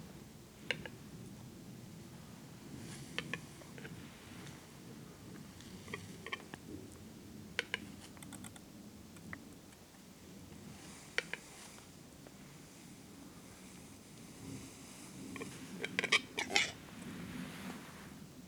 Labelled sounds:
Western Capercaillie (Tetrao urogallus)
- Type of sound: song